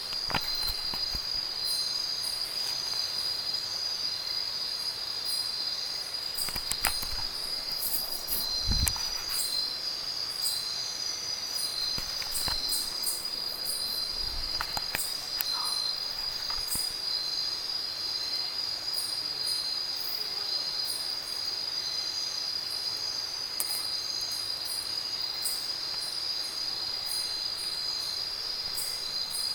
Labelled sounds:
Philippine Frogmouth (Batrachostomus septimus)
- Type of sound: call
- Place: Sibaliw Research Station Panay, Philippines
- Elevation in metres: 800
- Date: 2017-03-18 19:30